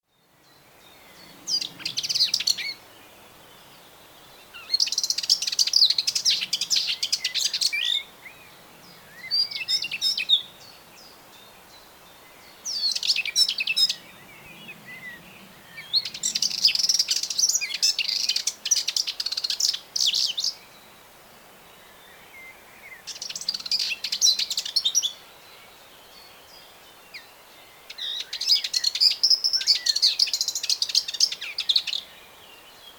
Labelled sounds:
Subalpine Warbler (Sylvia cantillans)
- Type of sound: song
- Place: Ripe di Civitella, TE, Italy
- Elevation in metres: 700
- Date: 2016-06-03 13:00
- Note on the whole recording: A rather collaborative male, follows me on the trail for some 50 meters while singing non-stop